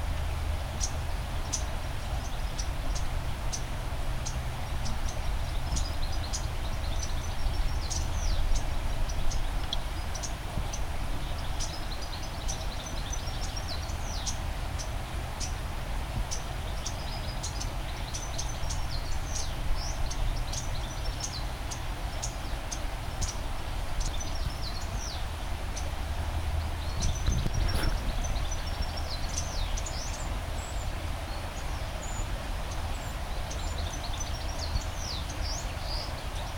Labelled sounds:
Cetti's Warbler (Cettia cetti)
- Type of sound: alarm call